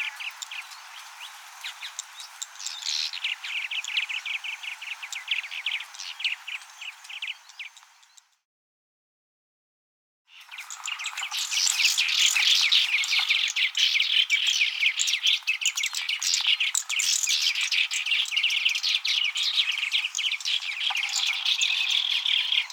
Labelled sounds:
Green-capped Eremomela (Eremomela scotops)
- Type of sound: call